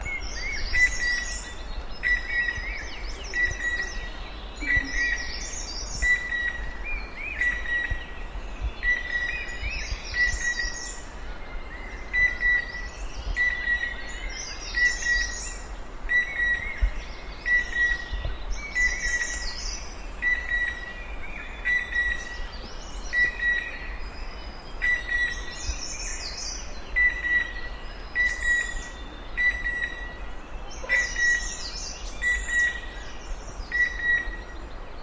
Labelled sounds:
Chestnut-winged Cuckoo (Clamator coromandus)
- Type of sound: song
- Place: Shemgang, Bhutan
- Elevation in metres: 1540
- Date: 2011-04-14 07:00